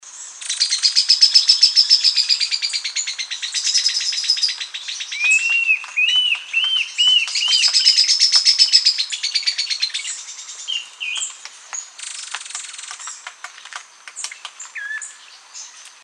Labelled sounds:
Buff-fronted Foliage-gleaner (Dendroma rufa)
- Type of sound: song
- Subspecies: riveti
- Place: Parque Estadual Intervales, SP, Brazil
- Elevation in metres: 850
- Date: 2005-05-20 10:30
- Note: Song from at least two individuals